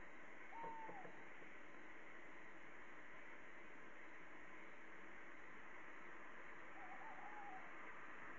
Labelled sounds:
Tawny Owl (Strix aluco)
- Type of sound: song
- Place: Vielmur-sur-Agout, Tarn, Occitanie, France
- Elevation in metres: 160
- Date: 2013-06-04 22:30